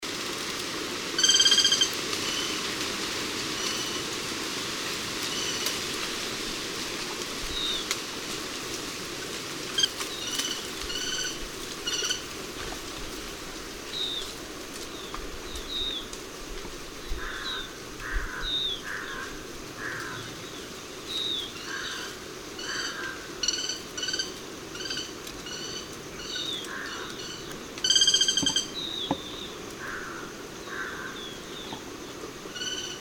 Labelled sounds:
White-naped Woodpecker (Chrysocolaptes festivus)
- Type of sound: call
- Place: vansda national park, India
- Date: 2012-03-11